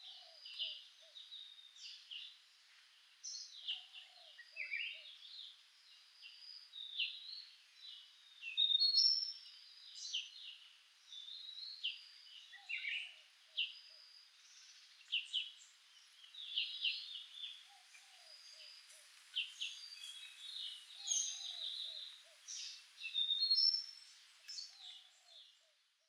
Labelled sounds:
Yellow-bellied Warbler (Abroscopus superciliaris)
- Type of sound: song